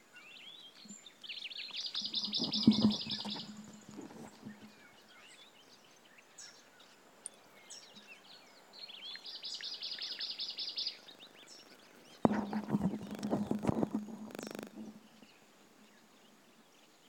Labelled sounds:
Barratt's Warbler (Bradypterus barratti)
- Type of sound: call